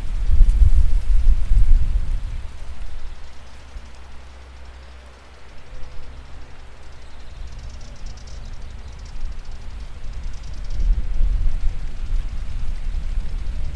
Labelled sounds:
Sardinian Warbler (Curruca melanocephala)